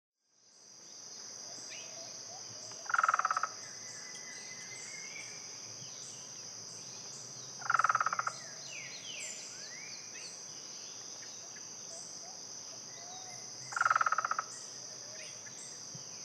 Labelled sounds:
Surucua Trogon (Trogon surrucura)
- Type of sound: song
- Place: Fazenda montes claros, Sao Jose dos Campos, state of Sao Paulo, Brazil
- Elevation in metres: 700
- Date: 2014-01-04 11:00